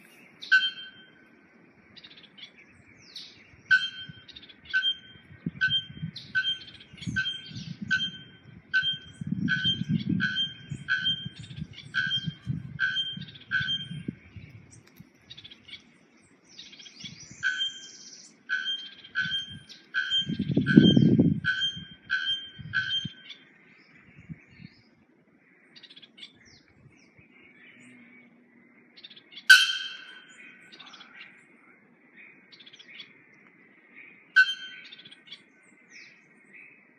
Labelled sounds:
Bare-throated Bellbird (Procnias nudicollis)
- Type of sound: song
- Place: Intervales State Park (near Ribeirão Grande), Ribeirão Grande, São Paulo, Brazil
- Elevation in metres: 850
- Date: 2023-11-06 08:30
- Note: Next to the exit to Guapiara